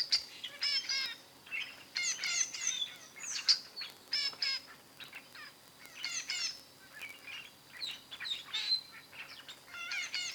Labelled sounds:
Apo Myna (Goodfellowia miranda)